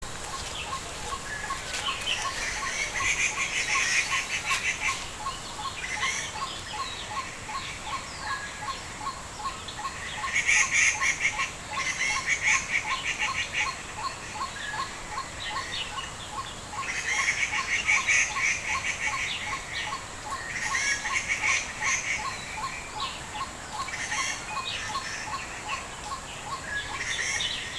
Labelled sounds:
White-breasted Waterhen (Amaurornis phoenicurus)
- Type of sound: song
- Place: Taipei Botanical Garden, Taipei City, Taiwan
- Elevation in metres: 15
- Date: 2011-03-31 15:31